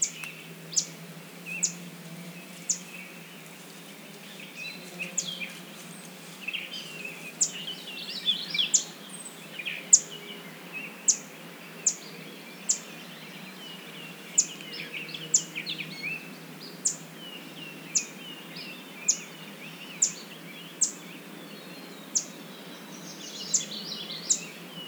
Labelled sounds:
American Redstart (Setophaga ruticilla)
- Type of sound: call